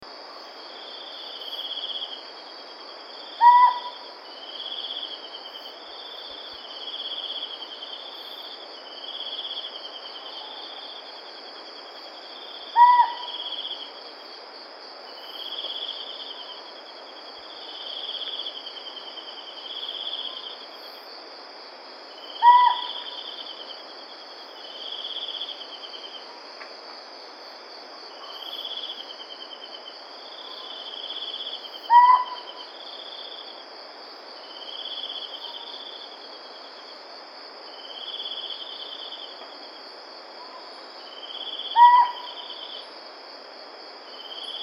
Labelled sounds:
Rinjani Scops Owl (Otus jolandae)
- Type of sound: song
- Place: Gunung Rinjani, above Senaru, Lombok, West Nusa Tenggara, Indonesia
- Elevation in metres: 550
- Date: 2012-11-14 04:05